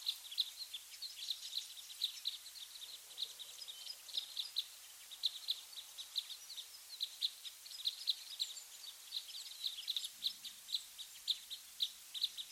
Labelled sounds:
Red Crossbill (Loxia curvirostra)